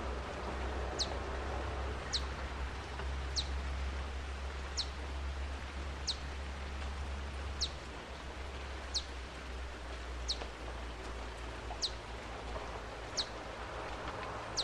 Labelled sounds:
Fawn-breasted Brilliant (Heliodoxa rubinoides)
- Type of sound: call